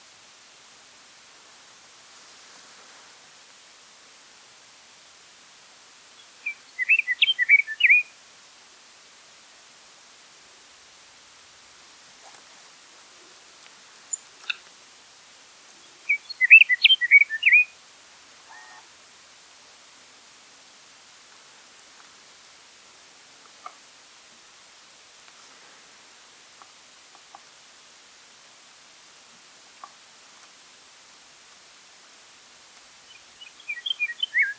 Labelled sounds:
Scott's Oriole (Icterus parisorum)
- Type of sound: song
- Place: Joshua Flats, Inyo County, California, United States
- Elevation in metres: 1900
- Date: 2021-03-04 08:30